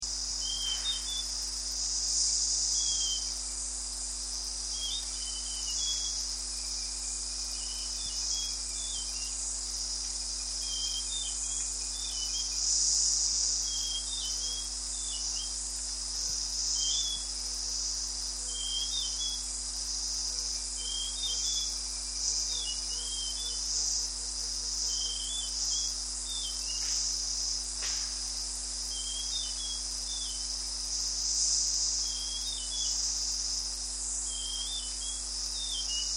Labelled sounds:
Forest Robin (Stiphrornis erythrothorax)
- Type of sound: song
- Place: Tiwai Island, Sierra Leone
- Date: 2006-12-05